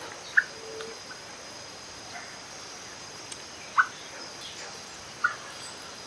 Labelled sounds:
Creamy-bellied Thrush (Turdus amaurochalinus)
- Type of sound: call
- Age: adult
- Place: Taquaral de Goiás, Taquaral de Goiás, Goiás, Brazil
- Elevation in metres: 750
- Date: 2022-05-20 13:02